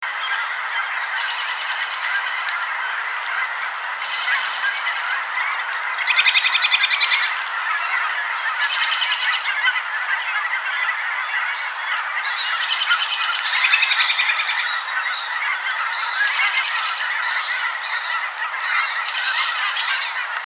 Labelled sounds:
American Robin (Turdus migratorius)
- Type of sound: call
- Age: adult
- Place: Tualatin River NWR, Washington County, Oregon, United States
- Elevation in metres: 40
- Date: 2019-04-14 13:31
- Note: Adult sitting on nest giving high thin call note. Another adult giving another call in the distance. Recording amplified and high pass filter used